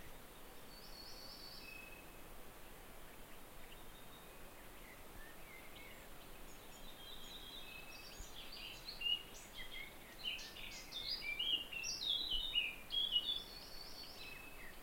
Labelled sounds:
Eurasian Blackcap (Sylvia atricapilla)
- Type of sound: song